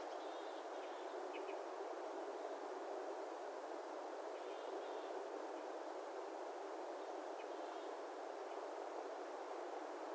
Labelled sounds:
Red Crossbill (Loxia curvirostra)
- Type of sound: call